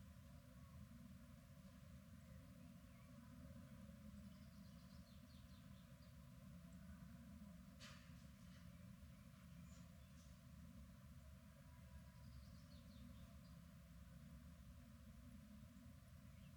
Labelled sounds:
Song Thrush (Turdus philomelos)